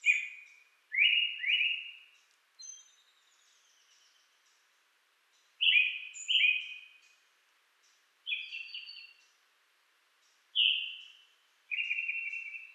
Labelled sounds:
Black Thrush (Turdus infuscatus)
- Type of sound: song